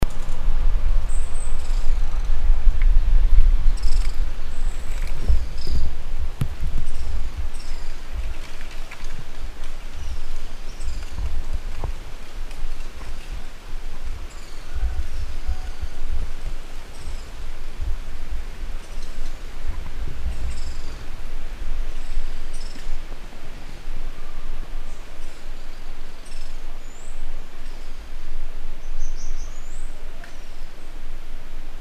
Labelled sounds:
Sulawesi Pygmy Woodpecker (Yungipicus temminckii)
- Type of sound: call
- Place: Sulawesi; Bantimurung (near Ujung Pandang/Makassar), Indonesia
- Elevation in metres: 200
- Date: 2011-08-08 09:40